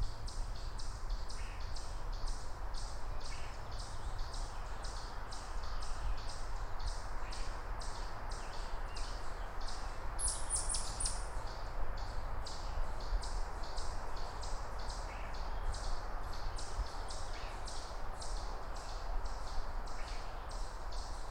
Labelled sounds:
Red-headed Woodpecker (Melanerpes erythrocephalus)
- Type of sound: call